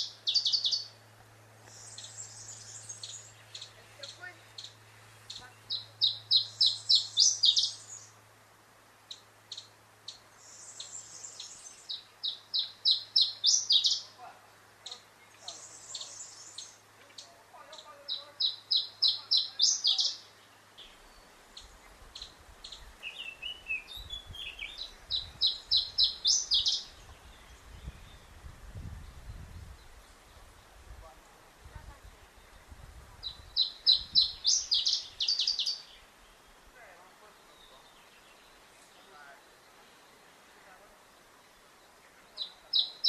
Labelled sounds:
Iberian Chiffchaff (Phylloscopus ibericus)
- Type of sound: song